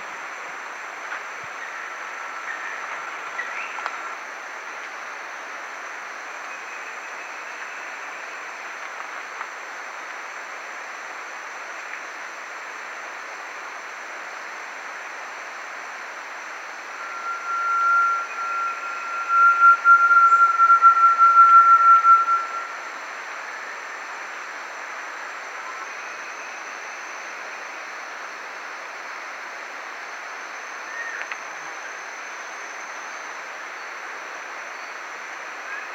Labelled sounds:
Brazilian Tinamou (Crypturellus strigulosus)
- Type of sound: song